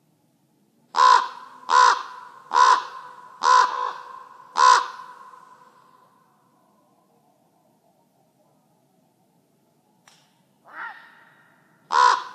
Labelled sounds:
Northern Raven (Corvus corax)
- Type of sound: call